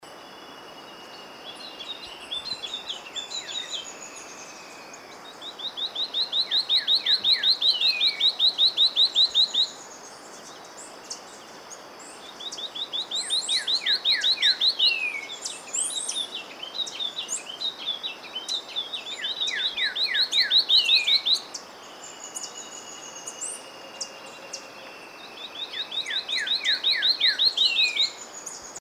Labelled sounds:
Olivaceous Greenlet (Hylophilus olivaceus)
- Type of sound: song
- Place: Old Loja-Zamora road, Zamora-Chinchipe, Ecuador
- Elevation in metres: 1400
- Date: 2009-02-17